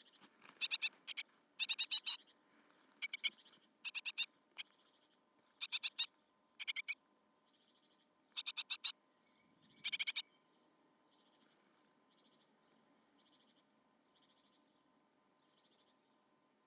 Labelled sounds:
Great Tit (Parus major)